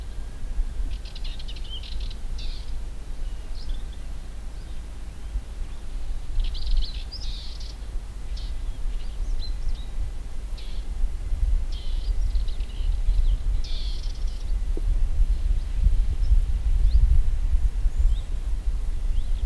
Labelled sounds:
Dartford Warbler (Curruca undata)
- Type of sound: alarm call, song
- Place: Parentis-en-Born, Landes forest, Aquitaine, France
- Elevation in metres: 40
- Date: 2015-08-21 10:00